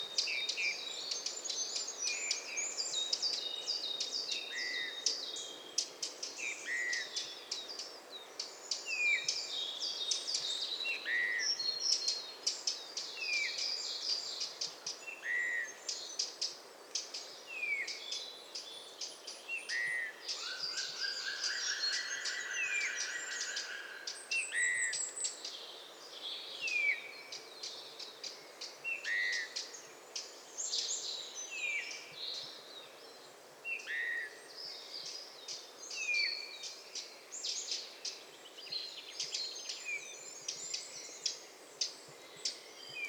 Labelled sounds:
Eurasian Bullfinch (Pyrrhula pyrrhula)
- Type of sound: song
- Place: Grande-Rivière Château, Jura, Bourgogne-Franche-Comté, France
- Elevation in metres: 1100
- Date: 2021-04-05 07:00